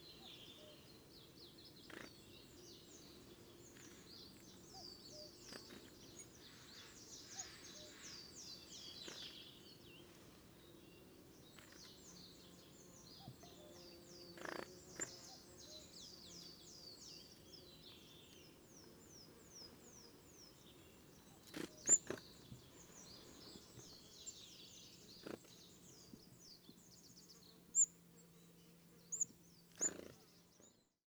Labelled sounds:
Willow Tit (Poecile montanus)